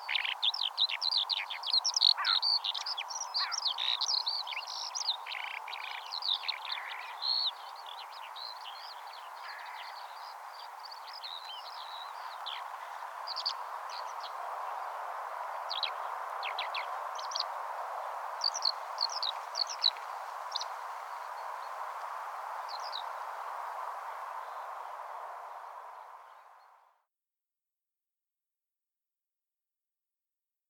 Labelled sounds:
Eurasian Skylark (Alauda arvensis)
- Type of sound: song